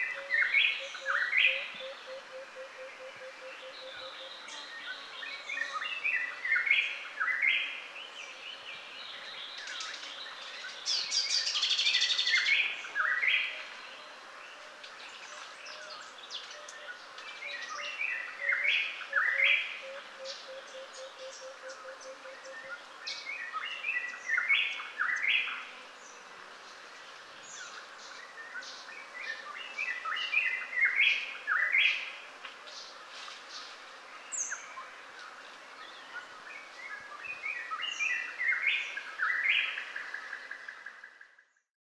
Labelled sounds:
White-browed Robin-Chat (Cossypha heuglini)
- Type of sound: song